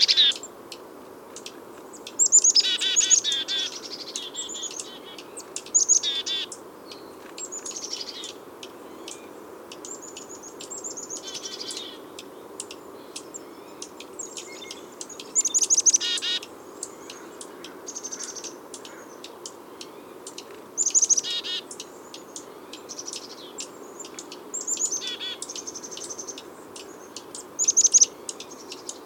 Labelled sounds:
Black-capped Chickadee (Poecile atricapillus)
- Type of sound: call